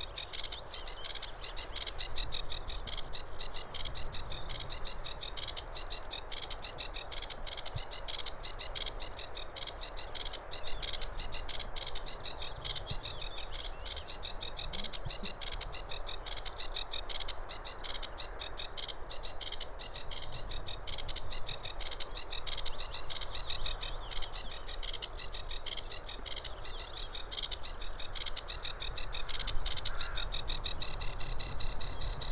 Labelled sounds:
Sedge Warbler (Acrocephalus schoenobaenus)